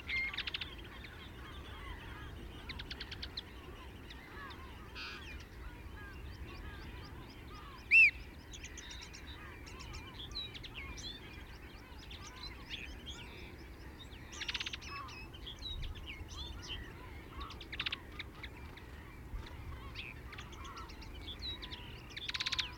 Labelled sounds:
Common Linnet (Linaria cannabina)